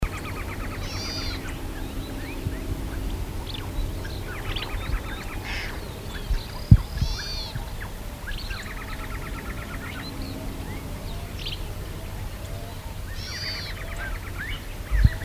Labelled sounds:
Tropical Gnatcatcher (Polioptila plumbea)
- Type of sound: call
- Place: Sabana Grande (aprox 20 km al W de la ciudad de Riohacha), Municipio Riohacha, La Guajira, Colombia
- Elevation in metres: 3
- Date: 2000-11-01